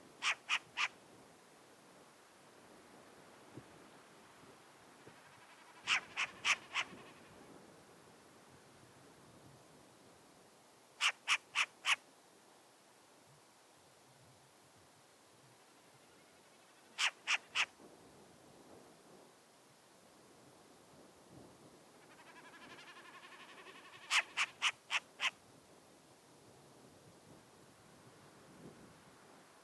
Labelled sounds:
Short-eared Owl (Asio flammeus)
- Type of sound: alarm call